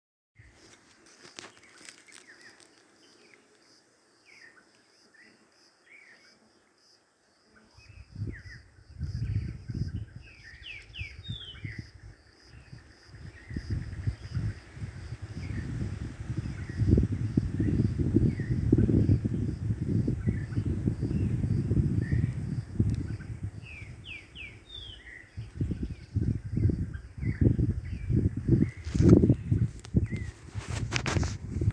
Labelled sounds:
Green-winged Saltator (Saltator similis)
- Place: Santurce, Argentina, San Cristóbal, Santa Fe
- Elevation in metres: 70
- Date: 2019-12-07 14:30